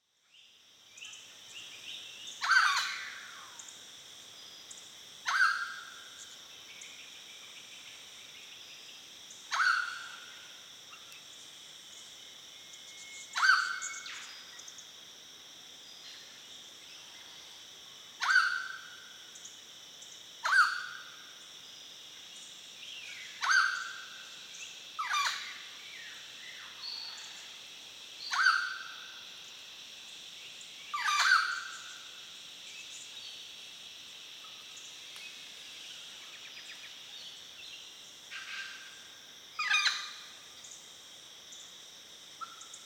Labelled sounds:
Noisy Friarbird (Philemon corniculatus)
- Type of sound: call
- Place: Royal National Park (near Lilyvale), New South Wales, Australia
- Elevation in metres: 220
- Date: 2013-09-03 10:00